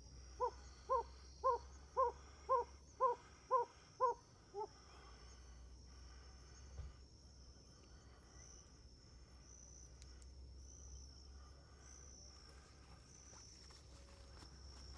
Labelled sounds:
Torotoroka Scops Owl (Otus madagascariensis)
- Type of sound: call